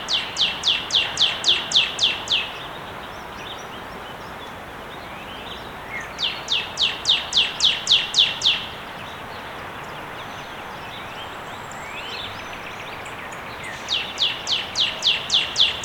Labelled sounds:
Northern Cardinal (Cardinalis cardinalis)
- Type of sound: call